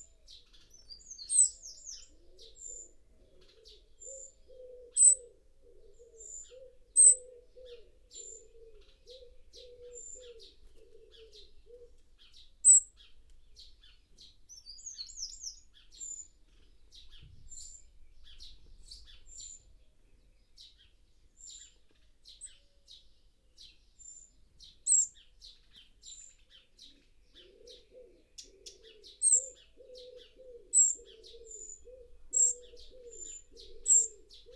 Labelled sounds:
Eurasian Wren (Troglodytes troglodytes)
- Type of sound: call